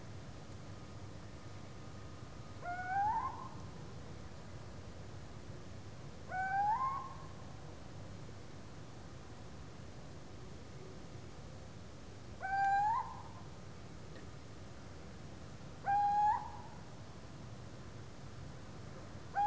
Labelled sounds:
Little Owl (Athene noctua)
- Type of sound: song
- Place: Arrondissement de la Rochelle (near Saint-Xandre), Charente-Maritime, Nouvelle-Aquitaine, France
- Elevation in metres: 20
- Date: 2024-02-29 04:16